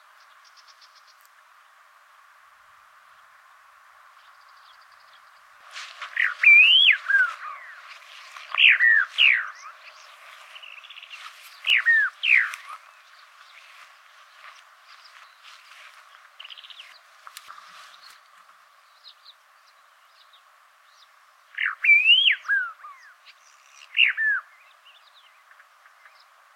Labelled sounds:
Black-crowned Tchagra (Tchagra senegalus)
- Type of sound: song